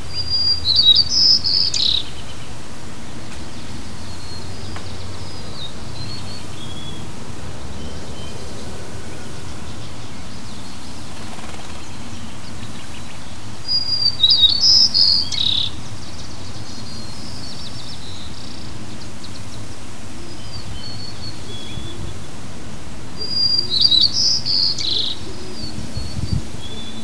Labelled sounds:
White-crowned Sparrow (Zonotrichia leucophrys)
- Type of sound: song